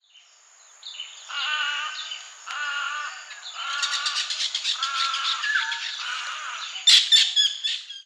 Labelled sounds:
Little Egret (Egretta garzetta)
- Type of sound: flight call
- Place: Sungei Buloh Wetland Reserve, Singapore
- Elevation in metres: 10
- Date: 2021-01-30 09:00